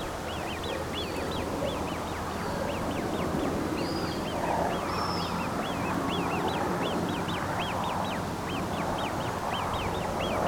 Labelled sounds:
Western Marsh Harrier (Circus aeruginosus)
- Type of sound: begging call